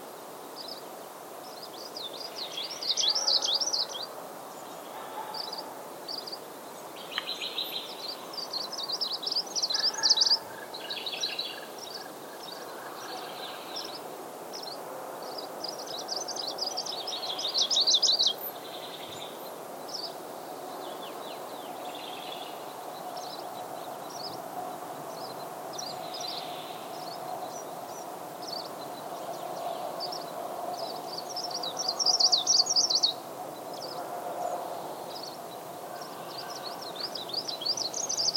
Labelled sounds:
Two-barred Warbler (Phylloscopus plumbeitarsus)
- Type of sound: song